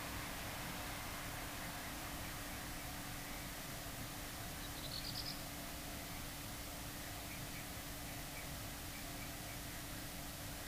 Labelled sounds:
Black Redstart (Phoenicurus ochruros)
- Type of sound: nocturnal flight call, song
- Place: Rochefort, Charente-Maritime, Nouvelle-Aquitaine, France
- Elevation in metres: 10
- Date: 2024-03-18 23:30
- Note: probably a short song given by a nocturnal migrant